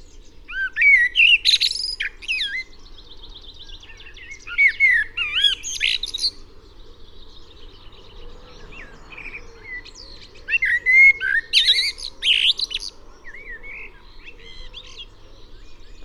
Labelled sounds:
Common Blackbird (Turdus merula)
- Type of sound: song